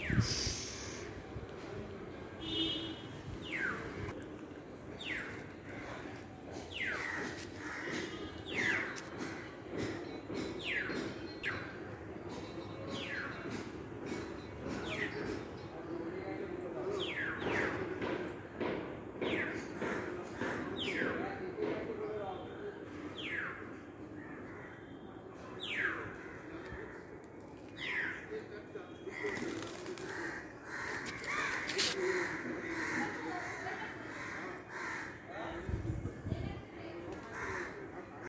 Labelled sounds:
Black-hooded Oriole (Oriolus xanthornus)